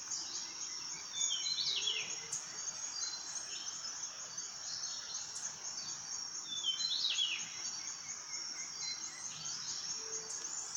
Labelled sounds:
Rufous-breasted Wren (Pheugopedius rutilus)
- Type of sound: song